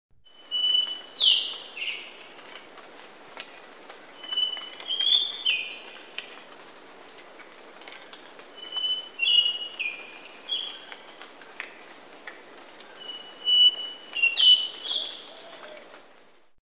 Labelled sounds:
Rufous-brown Solitaire (Cichlopsis leucogenys)
- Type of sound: song
- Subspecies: chubbi
- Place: Esmeraldas: El Placer, Ecuador
- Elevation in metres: 670